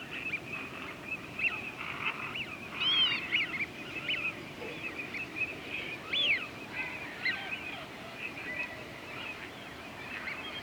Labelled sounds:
Eurasian Wigeon (Mareca penelope)
- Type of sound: nocturnal flight call
- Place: Radonvilliers, Aube, Grand Est, France
- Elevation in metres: 140
- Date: 2022-01-01 00:00